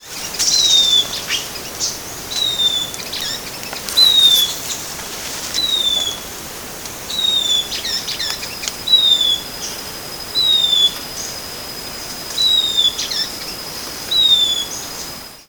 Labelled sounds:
Unicolored Antwren (Myrmotherula unicolor)
- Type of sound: song
- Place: Jaguareguava valley, Bertioga, São Paulo State, Brazil
- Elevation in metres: 5
- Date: 2012-08-17